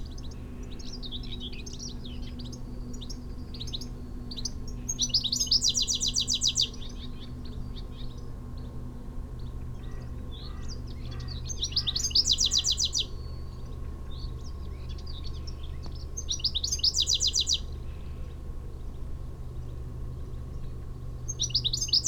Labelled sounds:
European Goldfinch (Carduelis carduelis)